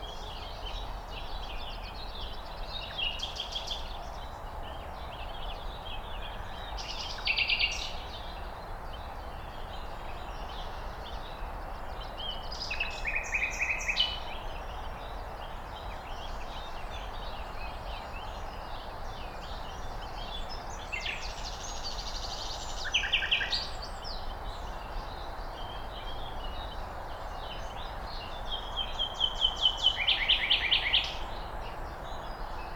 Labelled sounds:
Common Nightingale (Luscinia megarhynchos)
- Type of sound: song